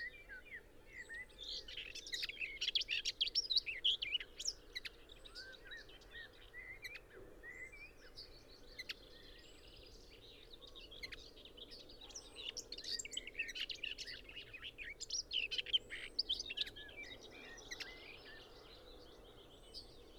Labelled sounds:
Lesser Whitethroat (Curruca curruca)
- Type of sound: song